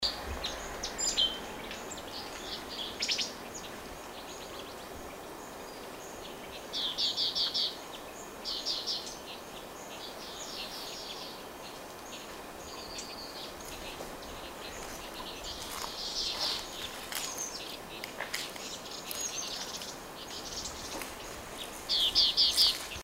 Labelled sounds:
Nepal Fulvetta (Alcippe nipalensis)
- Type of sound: call
- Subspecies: nipalensis
- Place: Tingtibi, Zhemgang, Bhutan
- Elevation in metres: 550
- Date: 2012-11-12 12:30
- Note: Several birds moving in a mixed flock with some Yuhinas